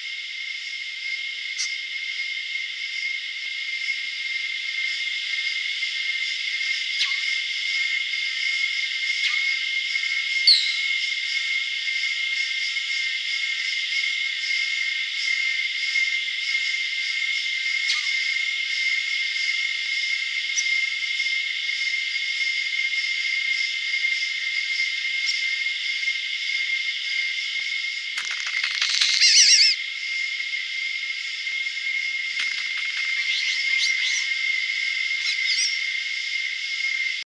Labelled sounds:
Golden Bowerbird (Prionodura newtoniana)
- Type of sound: call